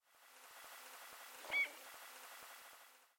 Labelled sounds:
Nordmann's Greenshank (Tringa guttifer)
- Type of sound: flight call
- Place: Nanpu sea wall, Tangshan, Hebei, China
- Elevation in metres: 0
- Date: 2013-04-26 14:00